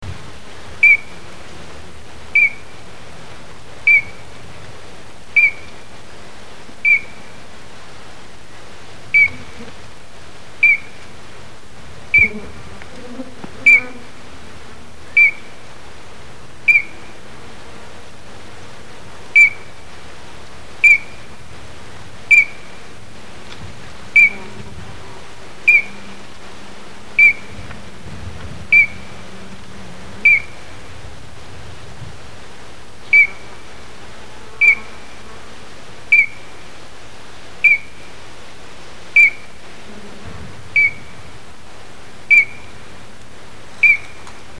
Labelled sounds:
Collared Crescentchest (Melanopareia torquata)
- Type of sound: song
- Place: Emas National Park, Goias state, Brazil
- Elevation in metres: 824
- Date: 2009-07-12